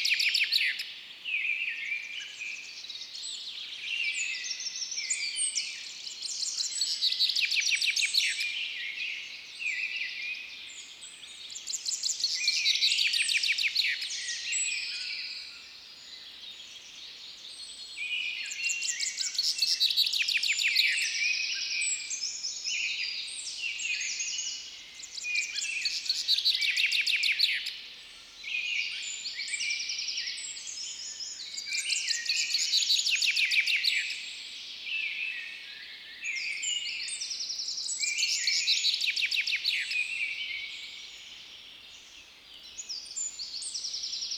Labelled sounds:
Common Chaffinch (Fringilla coelebs)
- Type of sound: song